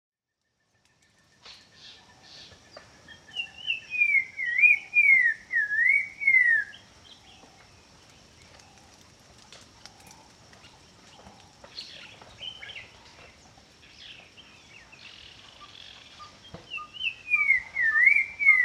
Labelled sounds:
Black-crowned Tchagra (Tchagra senegalus)
- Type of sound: song
- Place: Kafue National Park, Zambia
- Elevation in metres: 1100
- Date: 2023-08-27 07:30